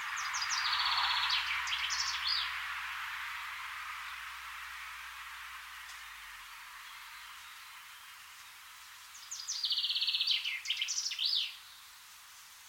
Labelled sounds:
Common Chaffinch (Fringilla coelebs)
- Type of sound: song